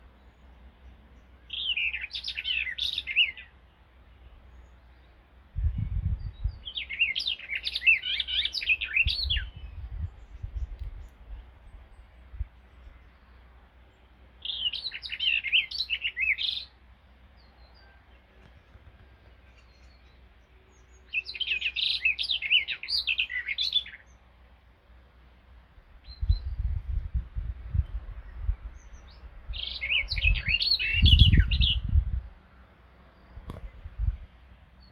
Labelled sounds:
Barred Warbler (Curruca nisoria)
- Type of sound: song
- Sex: male
- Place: Svilaj, Općina Oprisavci, Brod-Posavina County, Croatia
- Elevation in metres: 80
- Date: 2022-06-10 09:00
- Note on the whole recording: singing from shrubs a few meters from the recordist